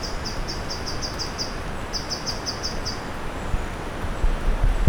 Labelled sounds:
Loveridge's Sunbird (Cinnyris loveridgei)
- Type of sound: alarm call
- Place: Uluguru Mts., Tanzania
- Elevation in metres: 1600
- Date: 2015-11-09 08:00